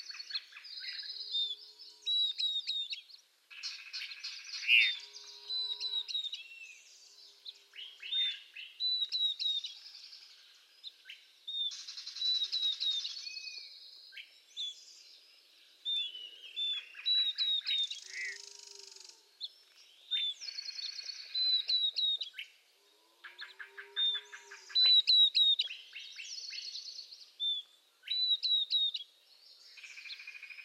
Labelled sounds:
Northern Beardless Tyrannulet (Camptostoma imberbe)
- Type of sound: dawn song